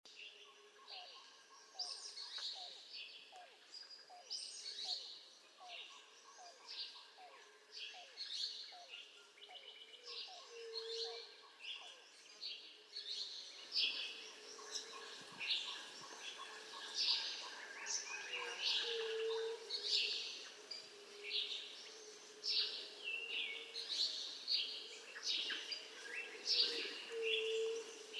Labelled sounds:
Yellow-billed Cuckoo (Coccyzus americanus)
- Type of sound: call, song
- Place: Arroyo La Aduana, Álamos, Sonora, Mexico
- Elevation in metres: 500
- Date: 2018-07-23 06:11
- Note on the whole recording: C. c. occidentalis of some authors; population listed as Threatened in U.S.; territory no 1 recorded at this location on this date; interval altered at 0:58 and 1:58; not seen